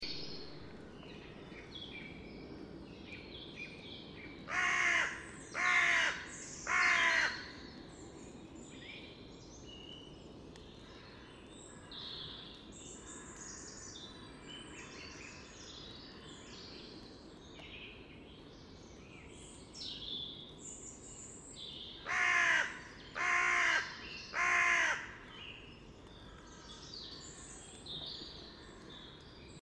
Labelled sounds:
Carrion Crow (Corvus corone)
- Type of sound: song
- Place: London Borough of Haringey (near London), Greater London, England, United Kingdom
- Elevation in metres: 80
- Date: 2019-02-23 06:30